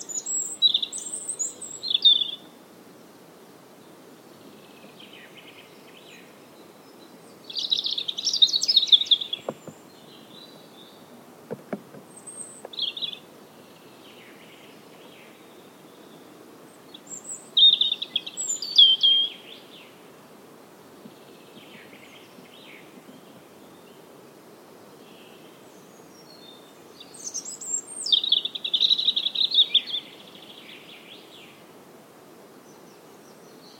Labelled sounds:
European Robin (Erithacus rubecula)
- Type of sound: song